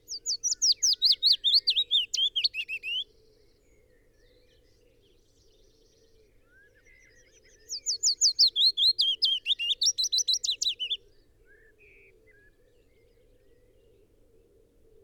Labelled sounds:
Willow Warbler (Phylloscopus trochilus)
- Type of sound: song